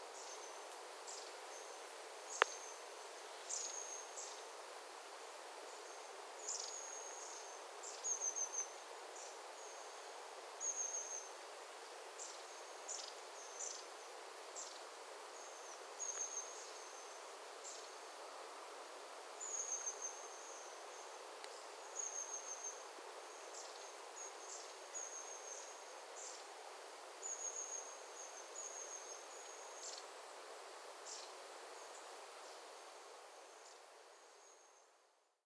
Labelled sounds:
Long-tailed Tit (Aegithalos caudatus)
- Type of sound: call